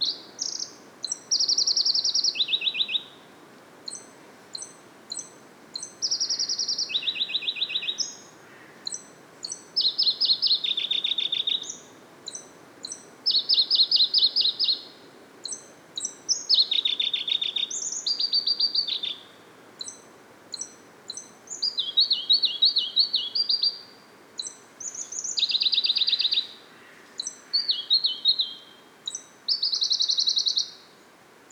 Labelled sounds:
Pallas's Leaf Warbler (Phylloscopus proregulus)
- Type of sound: song